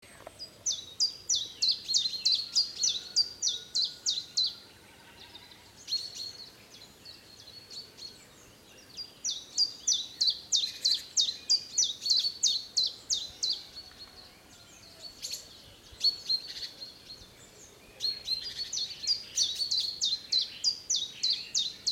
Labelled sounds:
Common Chiffchaff (Phylloscopus collybita)
- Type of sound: song
- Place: Neman, Nemanskiy rayon, Kaliningradskaya oblast', Russian Federation
- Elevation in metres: 20
- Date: 2016-04-20 07:00